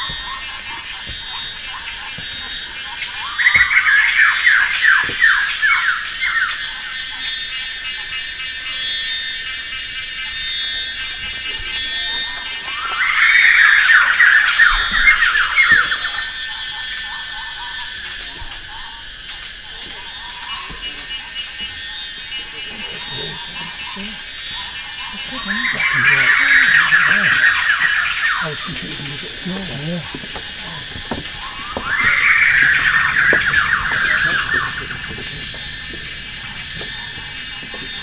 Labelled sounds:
Rufous-cheeked Laughingthrush (Garrulax castanotis)
- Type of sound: song
- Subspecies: castanotis
- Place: Jianfengling Nature Reserve, Hainan Island, China
- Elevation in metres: 950
- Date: 2017-05-07 16:00